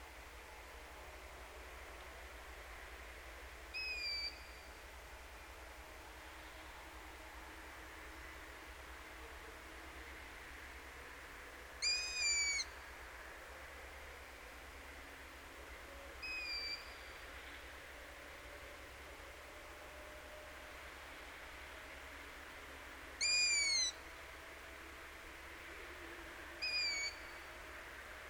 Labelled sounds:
Long-eared Owl (Asio otus)
- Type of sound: call fledglings